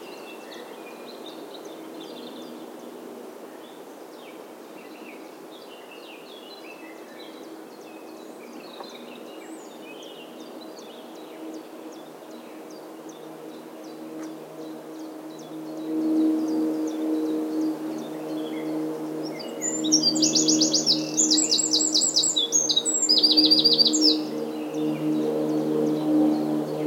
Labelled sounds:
Eurasian Wren (Troglodytes troglodytes)
- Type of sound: song